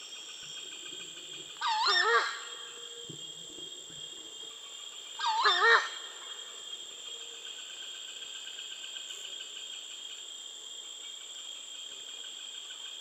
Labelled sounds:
Southern Screamer (Chauna torquata)